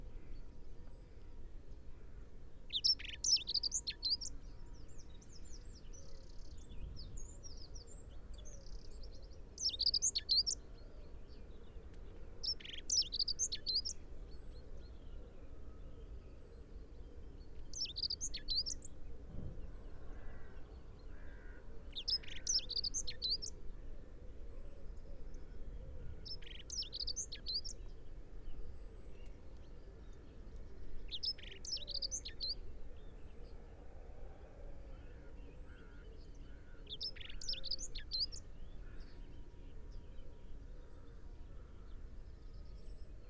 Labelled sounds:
Dunnock (Prunella modularis)
- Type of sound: song
- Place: Ryedale District (near West Lutton), North Yorkshire, England, United Kingdom
- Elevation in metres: 90
- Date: 2016-02-21 07:05